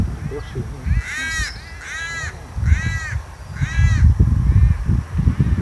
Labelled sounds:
Cuban Palm Crow (Corvus minutus)
- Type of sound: call
- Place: Jimaguayú, Camagüey, Cuba
- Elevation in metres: 130
- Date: 2017-03-29 08:09
- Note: 4 birds present